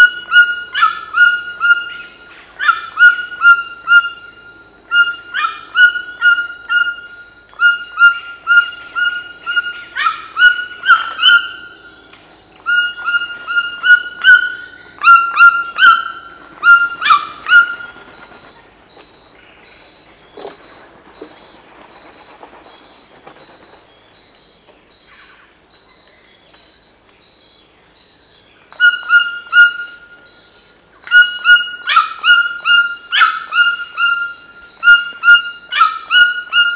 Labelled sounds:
White-throated Toucan (Ramphastos tucanus)
- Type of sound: call